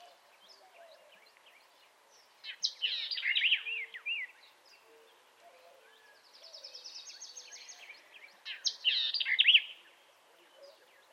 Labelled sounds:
White-eyed Vireo (Vireo griseus)
- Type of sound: song